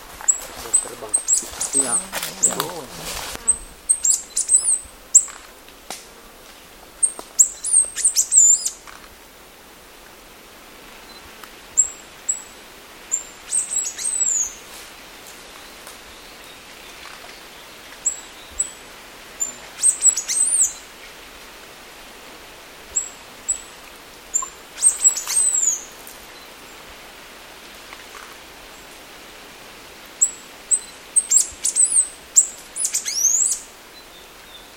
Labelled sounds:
Crimson-crowned Flowerpecker (Dicaeum nehrkorni)
- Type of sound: call, song
- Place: Lore Lindu National Park, Sulawesi, Indonesia
- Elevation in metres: 1900
- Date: 2015-09-16 11:30